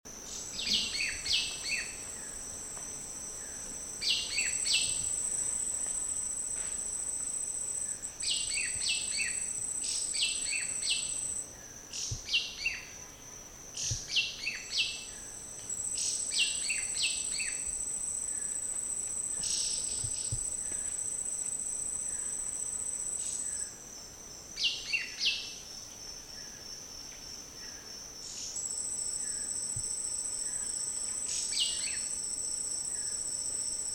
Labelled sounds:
Yellow-green Grosbeak (Caryothraustes canadensis)
- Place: PNN Chiribiquete, cunaré- Amú, Colombia
- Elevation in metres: 350
- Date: 2001-01-02